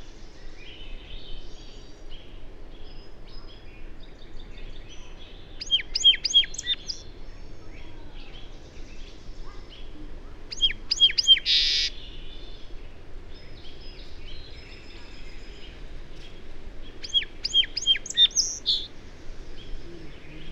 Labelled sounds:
Song Sparrow (Melospiza melodia)
- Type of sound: song